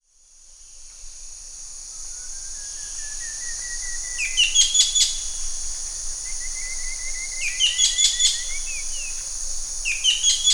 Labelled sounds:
Winchell's Kingfisher (Todiramphus winchelli)
- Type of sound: call
- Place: PICOP, Philippines
- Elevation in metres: 150